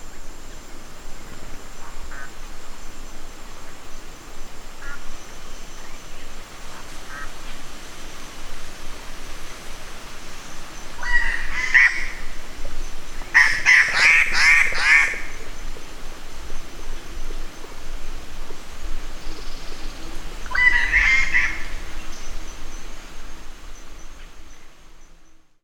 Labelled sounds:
Grey Treepie (Dendrocitta formosae)
- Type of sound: song